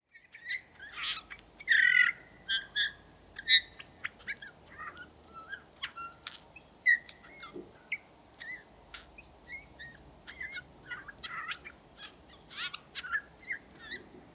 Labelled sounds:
Eurasian Bullfinch (Pyrrhula pyrrhula)
- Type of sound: call, song
- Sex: male
- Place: Bådahällan, Umeå Municipality, Västerbotten County, Sweden
- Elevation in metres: 0
- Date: 2023-02-15 08:00